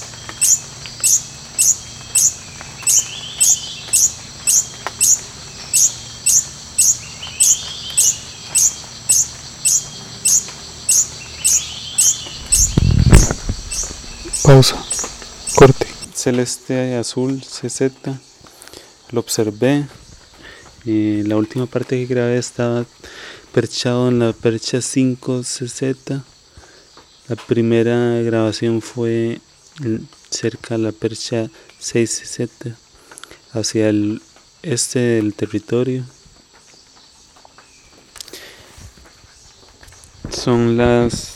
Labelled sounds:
Long-billed Hermit (Phaethornis longirostris)